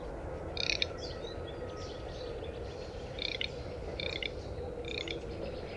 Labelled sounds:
Garganey (Spatula querquedula)
- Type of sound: flight call
- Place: Toulon Hyères Airport (near Hyères), Var, Provence-Alpes-Côte d'Azur, France
- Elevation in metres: 0
- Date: 2021-04-21 08:03